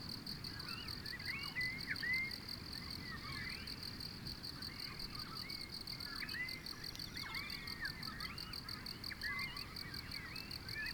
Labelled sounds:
Pied Currawong (Strepera graculina)
- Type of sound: call